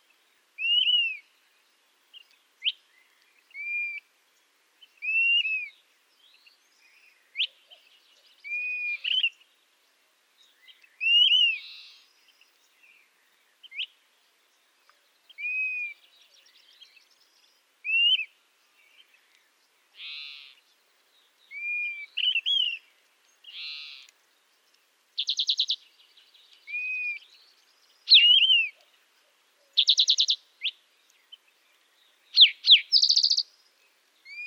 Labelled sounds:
Dusky-capped Flycatcher (Myiarchus tuberculifer)
- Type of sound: dawn song